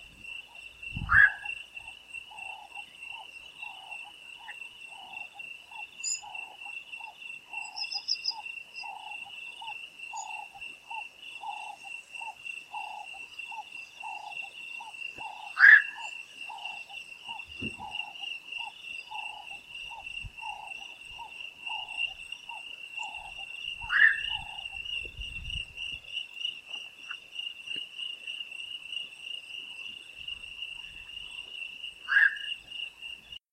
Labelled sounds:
Black-crowned Night Heron (Nycticorax nycticorax)
- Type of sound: call